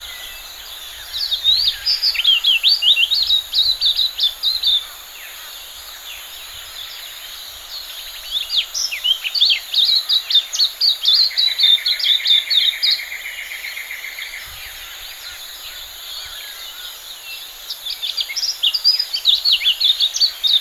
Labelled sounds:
Silvereye (Zosterops lateralis)
- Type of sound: song
- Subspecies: cornwalli
- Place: Maleny, Sunshine Coast Regional, Queensland, Australia
- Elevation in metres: 400
- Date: 2017-01-06 05:30
- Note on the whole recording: Dawn chorus songster. This is only about a quarter of the entire sequence